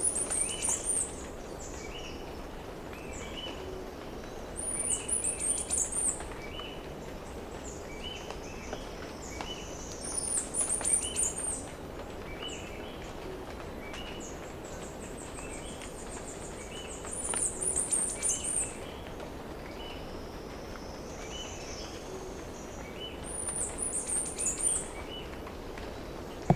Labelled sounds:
Chestnut-capped Brushfinch (Arremon brunneinucha)